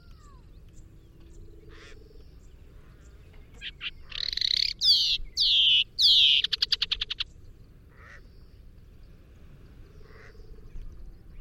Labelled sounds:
Littoral Rock Thrush (Monticola imerina)
- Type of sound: song
- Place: Anakao area, Madagascar
- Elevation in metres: 0
- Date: 2017-11-28 08:00